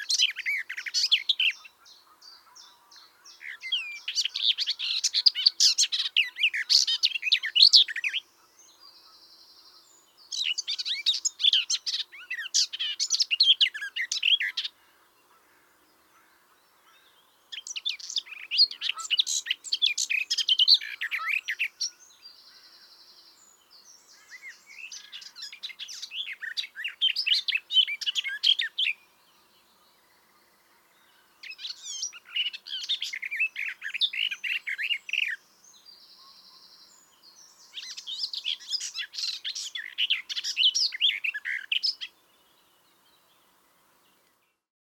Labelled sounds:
Garden Warbler (Sylvia borin)
- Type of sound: song